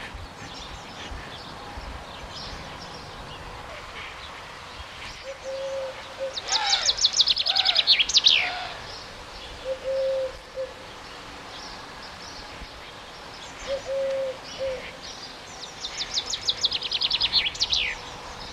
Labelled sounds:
Eurasian Collared Dove (Streptopelia decaocto)